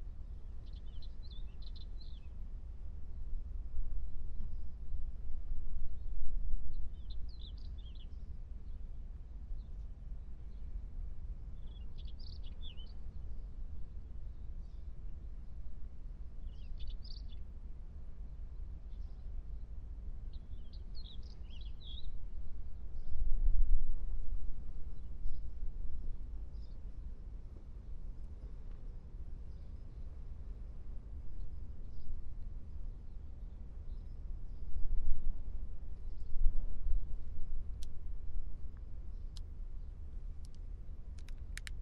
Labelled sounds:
Black Wheatear (Oenanthe leucura)
- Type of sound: song